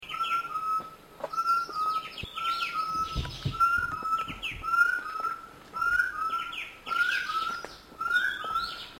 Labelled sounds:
Rufous-throated Partridge (Arborophila rufogularis)
- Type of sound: call
- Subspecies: guttata
- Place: Bach Ma National Park, Vietnam
- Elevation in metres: 1000
- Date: 2015-01-15 08:00
- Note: A bird calling in the grounds of a house near the summit of a mountain. This recording was edited to remove some of the sounds caused by me moving to try to see the bird